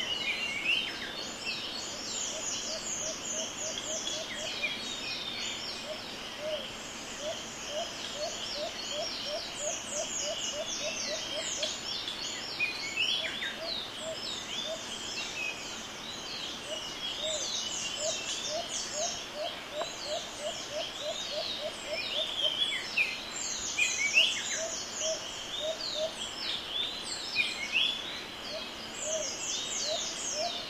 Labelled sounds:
White-eared Brown Dove (Phapitreron leucotis)
- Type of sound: song